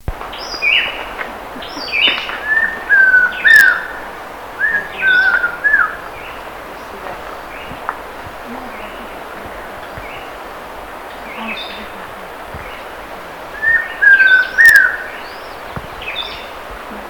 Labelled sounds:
Chestnut-crowned Antpitta (Grallaria ruficapilla)
- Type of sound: song
- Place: Old Chiriboga Road, Pichincha, Ecuador
- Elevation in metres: 2450
- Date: 1998-03-08
- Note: Human whistle after first song